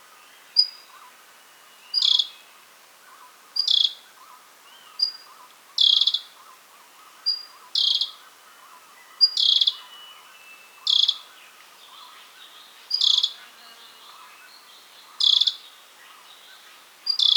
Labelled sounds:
Little Pied Flycatcher (Ficedula westermanni)